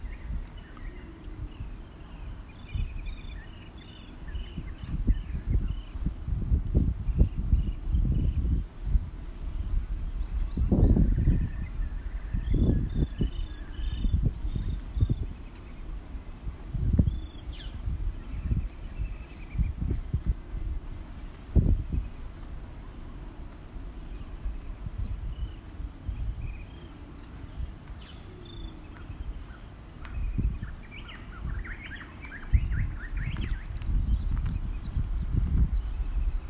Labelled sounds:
Lesser Sand Plover (Charadrius mongolus)
- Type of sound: flight call
- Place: Cairns Esplanade, Queensland, Australia
- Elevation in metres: 0
- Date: 2021-11-15 15:30
- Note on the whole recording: Mixed flock of sandplovers, mostly Lesser, these are flight calls made with an i-phone